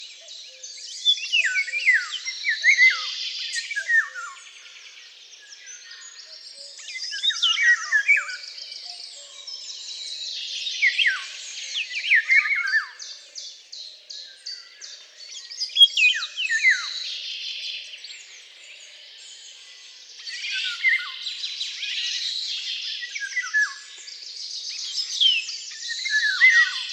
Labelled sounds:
Eurasian Golden Oriole (Oriolus oriolus)
- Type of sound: "falcon calls", alarm call, call, flight call, song
- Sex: female, male
- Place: Les Bréviaires, Yvelines, Île-de-France, France
- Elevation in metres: 170
- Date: 2020-05-24 06:00